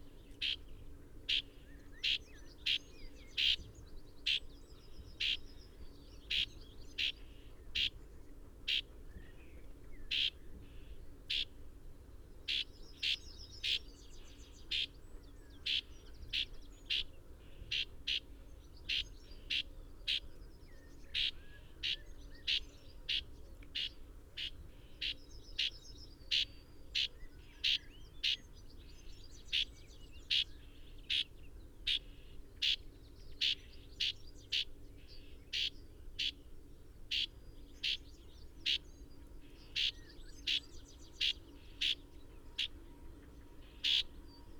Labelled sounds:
Common Whitethroat (Curruca communis)
- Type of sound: call